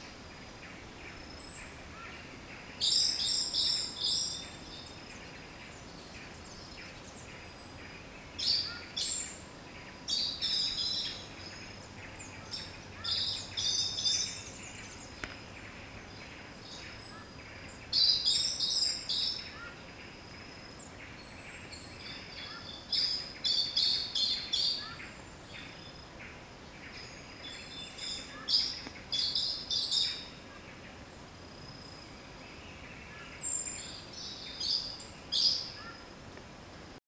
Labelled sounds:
Blacksmith Thrush (Turdus subalaris)
- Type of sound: song